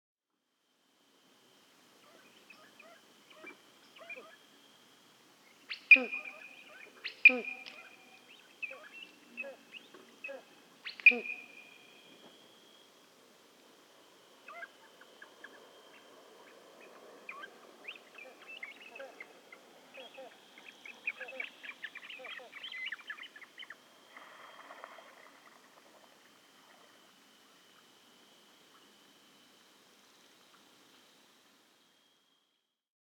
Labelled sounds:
Pink-eared Duck (Malacorhynchus membranaceus)
- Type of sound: call
- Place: Mount Wood Homestead area, Sturt NP, New South Wales, Australia
- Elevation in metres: 130
- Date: 2020-08-28 01:00
- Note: Whistle and honk call in the foreground with churring calls in the background